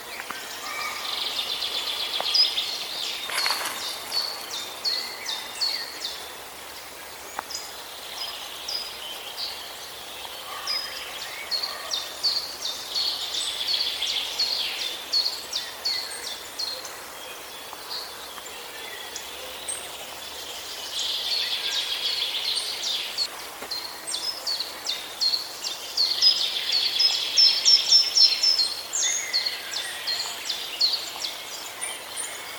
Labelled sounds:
Short-toed Treecreeper (Certhia brachydactyla)
- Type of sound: call